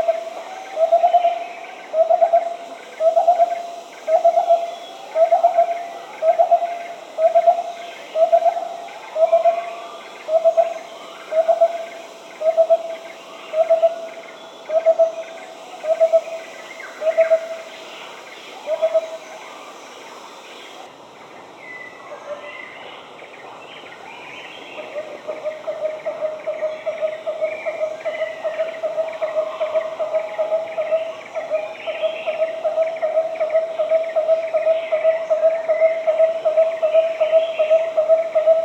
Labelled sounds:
Golden-whiskered Barbet (Psilopogon chrysopogon)